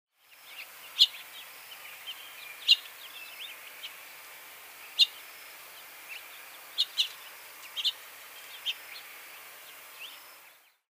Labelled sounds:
House Finch (Haemorhous mexicanus)
- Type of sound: call
- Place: Salton Sea NWR headquarters, California, United States
- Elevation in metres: -70
- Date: 2012-03-13 10:57